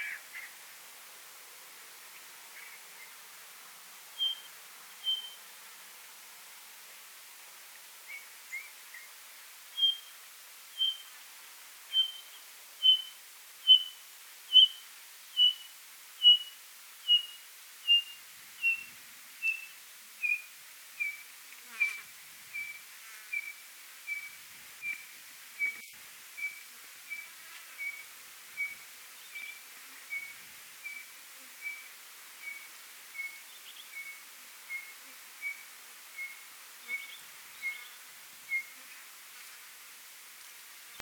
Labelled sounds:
Pririt Batis (Batis pririt)
- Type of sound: song